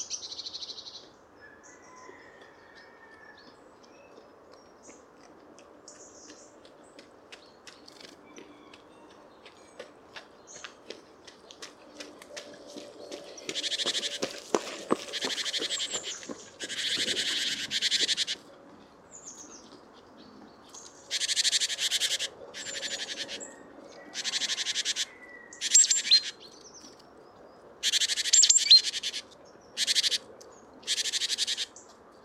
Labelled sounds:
Great Tit (Parus major)
- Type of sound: call